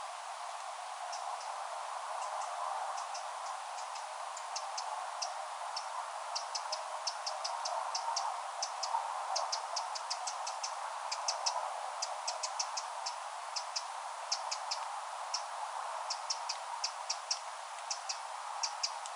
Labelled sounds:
Eurasian Wren (Troglodytes troglodytes)